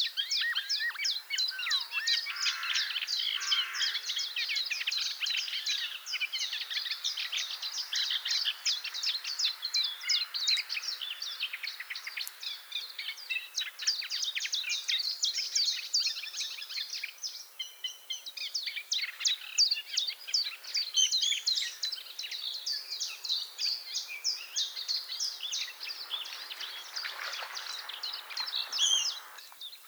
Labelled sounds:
Moustached Warbler (Acrocephalus melanopogon)